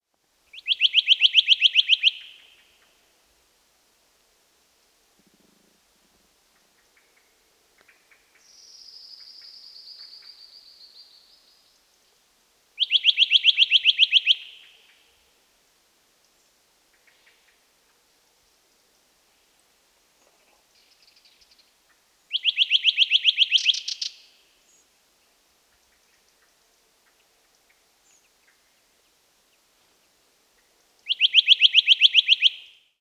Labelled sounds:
Western Rock Nuthatch (Sitta neumayer)
- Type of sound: song
- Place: Olba, Silifke, Mersin, Turkey
- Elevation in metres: 1000
- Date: 2020-12-22 10:30